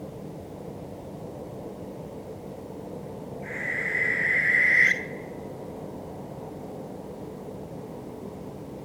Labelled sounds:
Western Barn Owl (Tyto alba)
- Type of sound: call, flight call
- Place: Great Britain (near Meppershall), Central Bedfordshire, England, United Kingdom
- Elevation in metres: 70
- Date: 2019-09-18 02:30
- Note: Recorder runs all night in garden - this one must have been pretty close